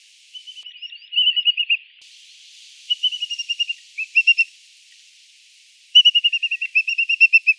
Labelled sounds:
Eurasian Whimbrel (Numenius phaeopus)
- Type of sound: flight call
- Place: Diaccia Botrona marsh, Castiglione della Pescaia, Italy
- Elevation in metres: 0
- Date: 2015-07-24 19:00